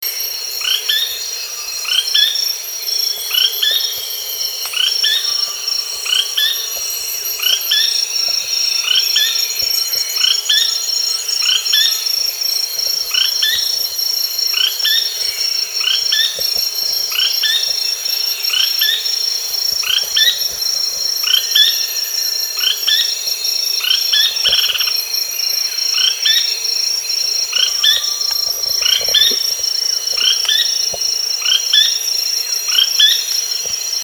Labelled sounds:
Chestnut-throated Spinetail (Synallaxis cherriei)
- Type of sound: song
- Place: Purus River, Boca do Acre, State of Amazonas, Brazil
- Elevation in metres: 150
- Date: 2017-06-27 07:00
- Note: FCF02195 - Fonoteca Casa da Floresta